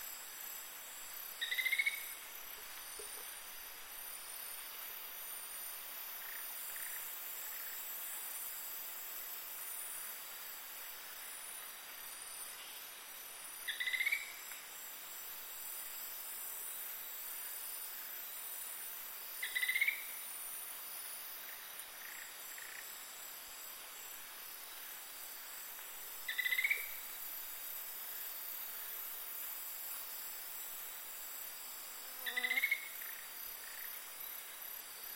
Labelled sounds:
White-eyed Tody-Tyrant (Hemitriccus zosterops)
- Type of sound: call